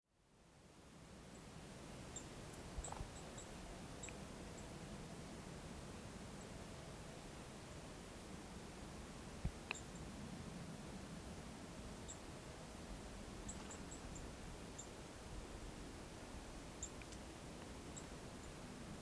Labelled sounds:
Eurasian Nuthatch (Sitta europaea)
- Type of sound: call
- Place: Naturpark Stromberg-Heuchelberg, Baden-Württemberg, Germany
- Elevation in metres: 280
- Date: 2015-12-06
- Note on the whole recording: Two birds foraging close to / on ground. Late morning